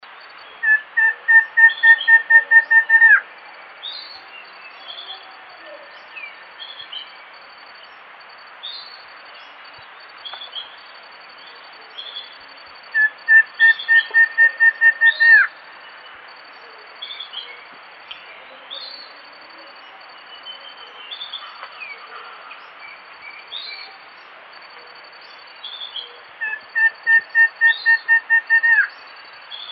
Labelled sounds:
Plain-winged Antshrike (Thamnophilus schistaceus)
- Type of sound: song
- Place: Quebrada Upaquihua, Peru
- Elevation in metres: 300
- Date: 2010-12-25